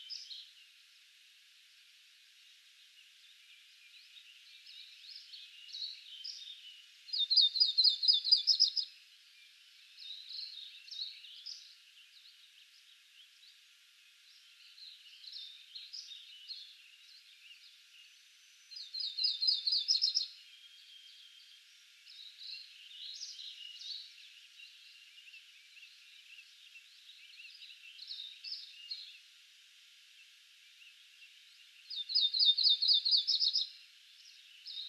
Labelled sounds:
Audubon's Warbler (Setophaga auduboni)
- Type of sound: song